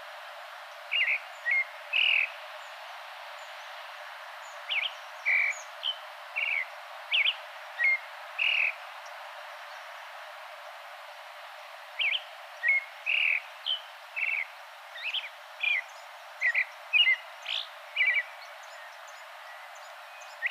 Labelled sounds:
Creamy-bellied Thrush (Turdus amaurochalinus)
- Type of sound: song